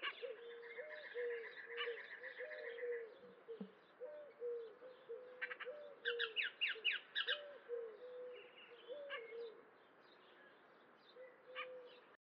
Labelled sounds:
Eurasian Collared Dove (Streptopelia decaocto)